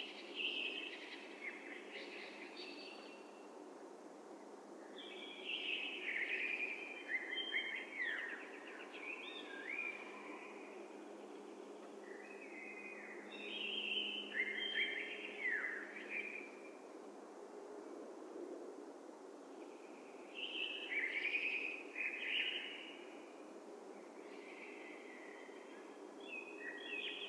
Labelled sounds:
Chinese Blackbird (Turdus mandarinus)
- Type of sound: dawn song